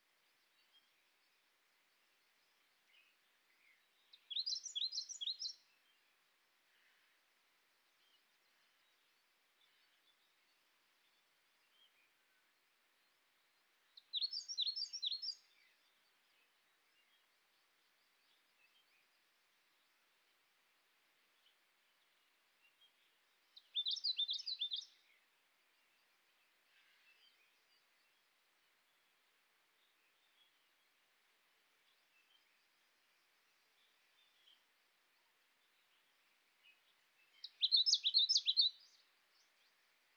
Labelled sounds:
Alström's Warbler (Phylloscopus soror)
- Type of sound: song